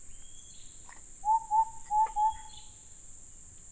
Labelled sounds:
Fluffy-backed Tit-Babbler (Macronus ptilosus)
- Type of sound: call
- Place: Paya Maga, Sarawak, Borneo, Malaysia
- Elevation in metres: 750
- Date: 2019-06-25 08:00